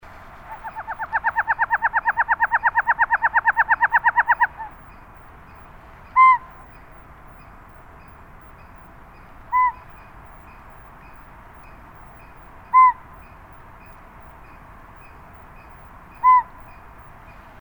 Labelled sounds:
Northern Pygmy Owl (Glaucidium californicum)
- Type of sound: song, agitation trill
- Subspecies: grinnelli
- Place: Capitol State Forest, Grays Harbor Co., Washington, United States
- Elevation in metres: 280
- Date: 2009-12-13 11:15